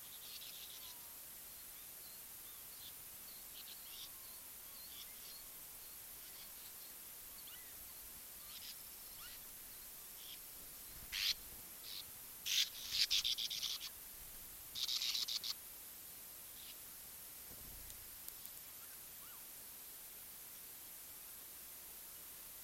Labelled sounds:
Sand Martin (Riparia riparia)